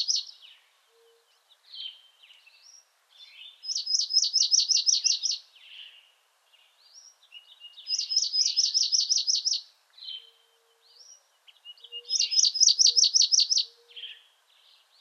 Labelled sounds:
Dark-eyed Junco (Junco hyemalis)
- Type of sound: song